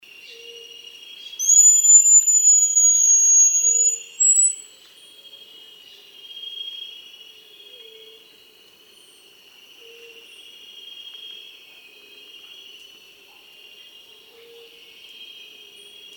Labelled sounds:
Golden-breasted Fruiteater (Pipreola aureopectus)
- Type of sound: song
- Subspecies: decora
- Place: Below RNA El Dorado, Sierra de Santa Marta, Magdalena, Colombia
- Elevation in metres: 1850
- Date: 2012-04-16 08:12
- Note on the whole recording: Montane forest. Male, after playback